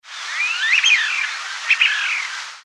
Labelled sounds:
Chiloe Wigeon (Mareca sibilatrix)
- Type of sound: call
- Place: Tranque Leyda, San Antonio, V Region, Chile
- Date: 2006-09-23